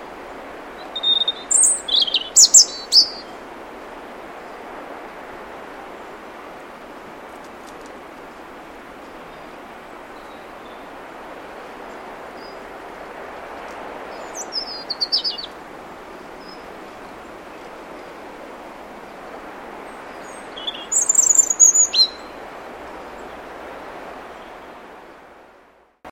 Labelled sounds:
European Robin (Erithacus rubecula)
- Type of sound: song